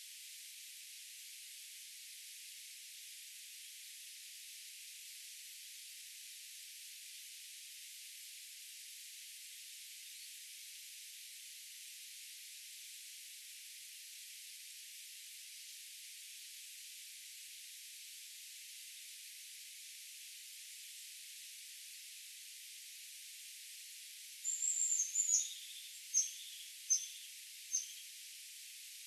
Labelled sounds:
European Crested Tit (Lophophanes cristatus)
- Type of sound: call